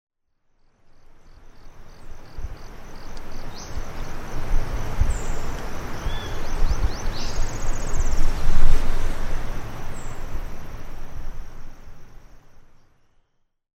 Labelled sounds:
Tropical Parula (Setophaga pitiayumi)
- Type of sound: song
- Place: APA Capivari Monos, São Paulo, SP, Brazil
- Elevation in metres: 700
- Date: 2010-12-01 16:00